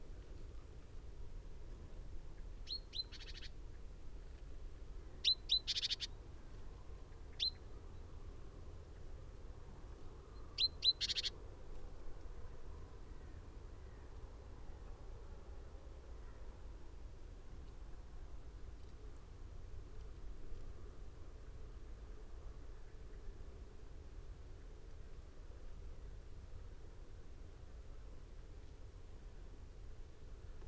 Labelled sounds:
Great Tit (Parus major)
- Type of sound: call
- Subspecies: newtoni
- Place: Ryedale District (near East Lutton), North Yorkshire, England, United Kingdom
- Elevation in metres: 90
- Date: 2021-01-10 09:27